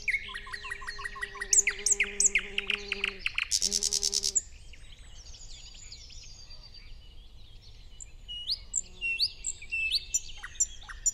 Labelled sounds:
Thrush Nightingale (Luscinia luscinia)
- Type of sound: song